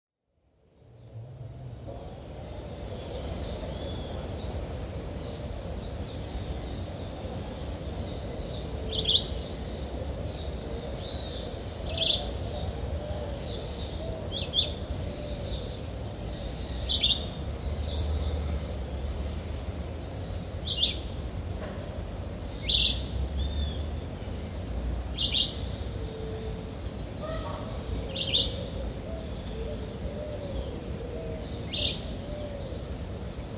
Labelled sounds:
Chivi Vireo (Vireo chivi)
- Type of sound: song
- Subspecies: chivi
- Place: Zoológico Municipal de Guarulhos, Guarulhos, São Paulo, Brazil
- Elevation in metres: 750
- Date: 2020-09-11 06:35